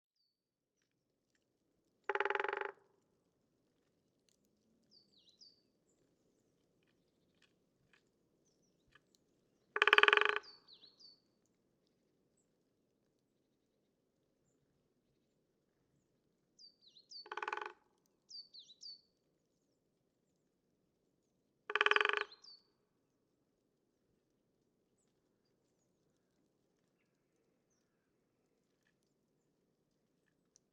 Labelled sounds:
Great Spotted Woodpecker (Dendrocopos major)
- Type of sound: drumming
- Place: Norra Långsbo, Delsbo, Hälsingland, Sweden
- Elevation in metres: 50
- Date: 2022-01-04 13:12